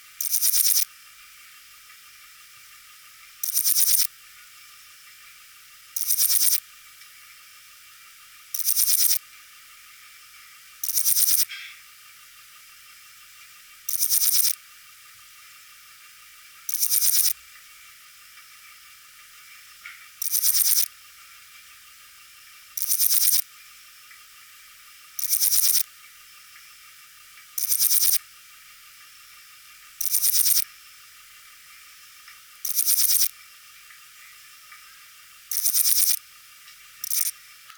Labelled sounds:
Slim Greek Bush-cricket (Parnassiana tenuis)
- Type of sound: calling song